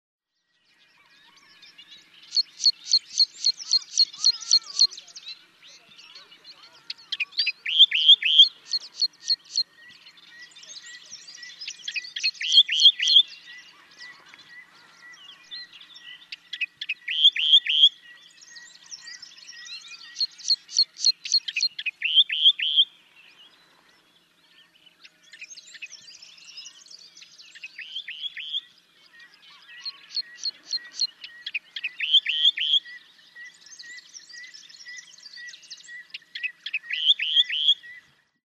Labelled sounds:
African Yellow Warbler (Iduna natalensis)
- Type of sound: song
- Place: Underberg area, Kwazulu-Natal, South Africa
- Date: 2014-10-28 06:30